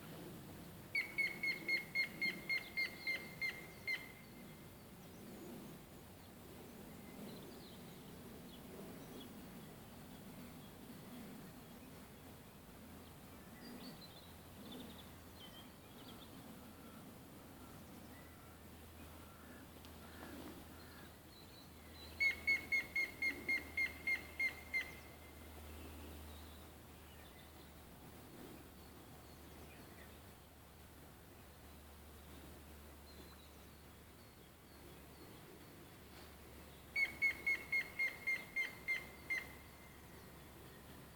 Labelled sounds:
Grey-headed Woodpecker (Picus canus)
- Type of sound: song
- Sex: male
- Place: Starnberg, Oberbayern, Bayern, Germany
- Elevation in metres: 600
- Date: 2018-03-26 17:00
- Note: Same individual as XC407641, XC407642 and XC407643